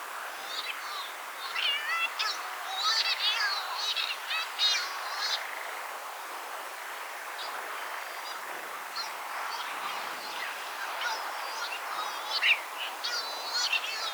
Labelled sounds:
Scopoli's Shearwater (Calonectris diomedea)
- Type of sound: flight call, song
- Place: Hyères, Var, Provence-Alpes-Côte d'Azur, France
- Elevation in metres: 60
- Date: 2017-06-20 23:00